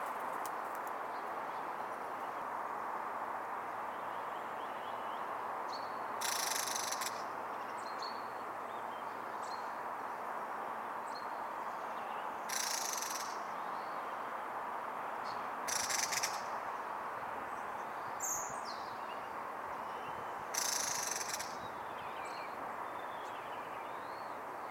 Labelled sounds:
Mistle Thrush (Turdus viscivorus)
- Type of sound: call